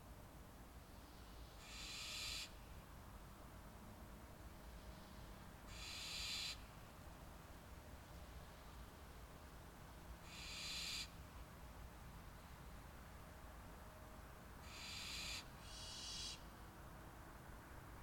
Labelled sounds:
Western Barn Owl (Tyto alba)